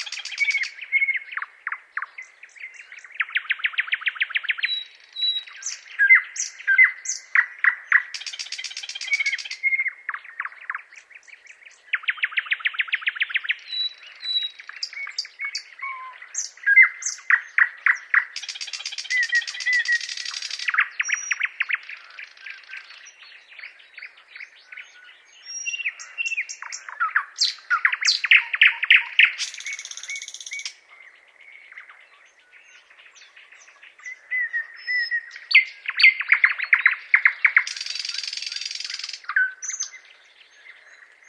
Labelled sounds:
Thrush Nightingale (Luscinia luscinia)
- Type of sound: song